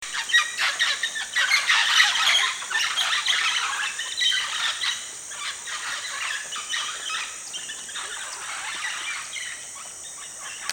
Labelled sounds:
Red-lored Amazon (Amazona autumnalis)
- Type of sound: call, song
- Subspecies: autumnalis
- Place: Las Marias, Gracias a Dios Department, Honduras
- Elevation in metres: 150
- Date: 2016-09-22 06:30